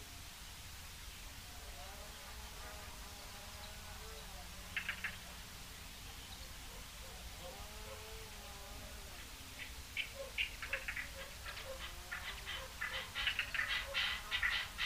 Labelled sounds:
European Roller (Coracias garrulus)
- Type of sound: call